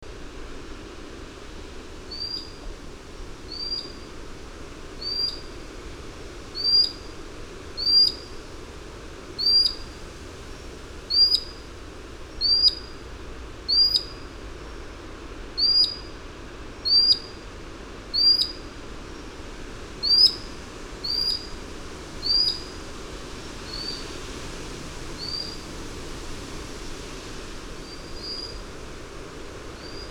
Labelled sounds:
Common Sandpiper (Actitis hypoleucos)
- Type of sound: alarm call
- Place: Parikkala, Imatra, South Karelia, Finland
- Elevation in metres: 70
- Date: 2004-06-29